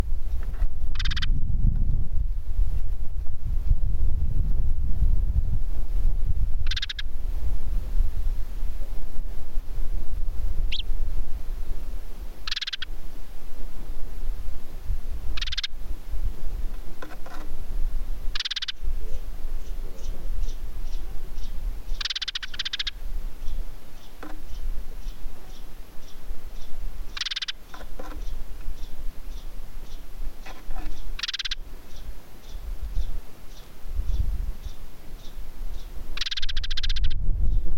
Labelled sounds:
Desert Sparrow (Passer simplex)
- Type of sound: begging call, call, song
- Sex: female, male
- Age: adult, juvenile
- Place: Hassilabied, Errachidia Province, Drâa-Tafilalet, Morocco
- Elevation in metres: 750
- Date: 2022-04-15 18:00